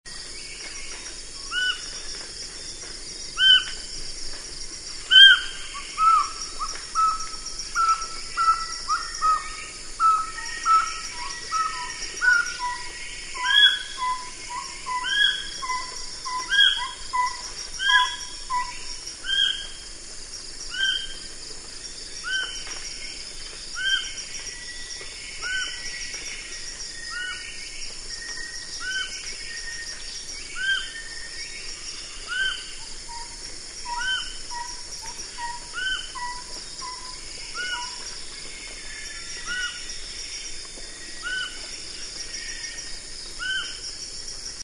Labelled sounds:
Simeulue Scops Owl (Otus umbra)
- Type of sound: call, song
- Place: Linggi, Simeulue, Indonesia
- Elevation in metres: 60
- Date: 2001-11-28